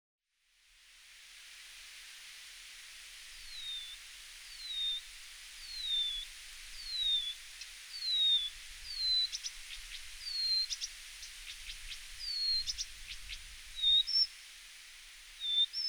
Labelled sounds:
Blyth's Reed Warbler (Acrocephalus dumetorum)
- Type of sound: song
- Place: Lääneranna vald, Lääne maakond, Estonia
- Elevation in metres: 10
- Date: 2017-06-30 01:30
- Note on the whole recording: Behaviour: singing lengthily from vegetation despite windy conditions. Habitat: overgrown old-growth grassland between shrubbery. Editing: using a FFT-filter, frequencies below 2 kHz were dampened, while 2-20 kHz was slightly amplified. In addition, the most obnoxious low-frequency wind-caused popping sounds were replaced and a 2-sec fade-in and out was added, but no further modifications